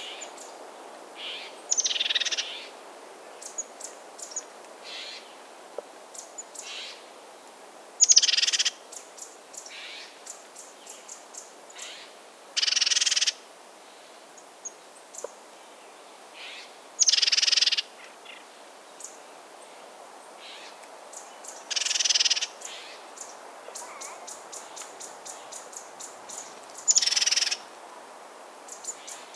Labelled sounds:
Juniper Titmouse (Baeolophus ridgwayi)
- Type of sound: call